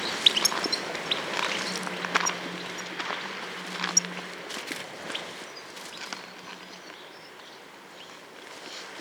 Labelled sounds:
European Goldfinch (Carduelis carduelis)
- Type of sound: call, flight call, long call
- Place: Rogliano, Haute-Corse, Corse, France
- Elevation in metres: 0
- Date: 2019-04-06 07:00